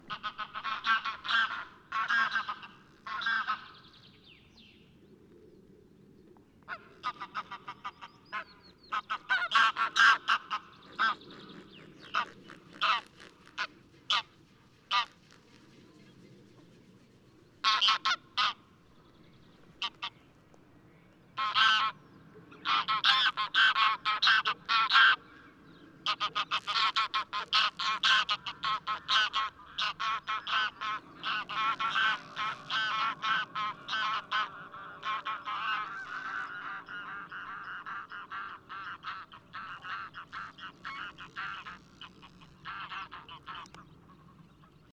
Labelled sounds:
Greylag Goose (Anser anser)
- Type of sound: call, calls in flight
- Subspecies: anser
- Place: Flachwasser Mannhausen, Sachsen-Anhalt, Germany
- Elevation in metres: 54
- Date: 2012-04-13